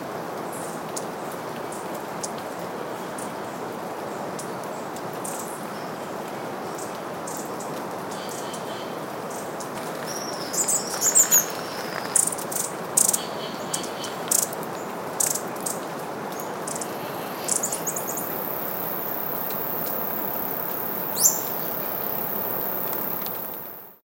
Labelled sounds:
Violet-headed Hummingbird (Klais guimeti)